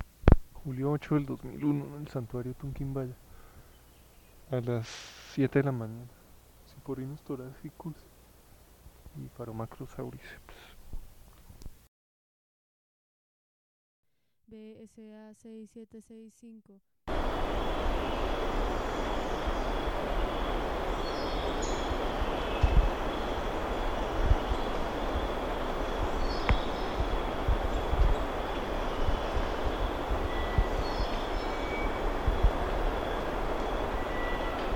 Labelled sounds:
Chestnut-breasted Wren (Cyphorhinus thoracicus)
- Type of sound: song